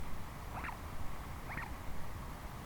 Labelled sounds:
Mute Swan (Cygnus olor)
- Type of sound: call, song
- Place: Ambazac, Haute-Vienne, Nouvelle-Aquitaine, France
- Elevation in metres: 380
- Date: 2021-04-23 21:10